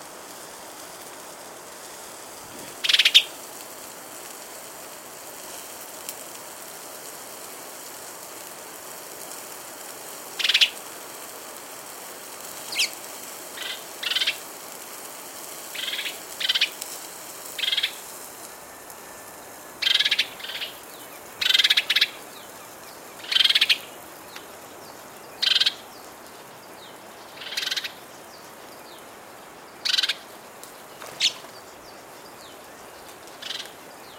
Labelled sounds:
Southern Grey-headed Sparrow (Passer diffusus)
- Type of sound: call